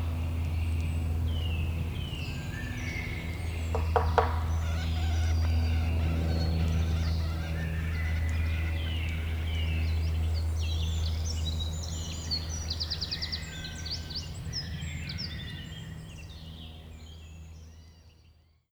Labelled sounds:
Great Spotted Woodpecker (Dendrocopos major)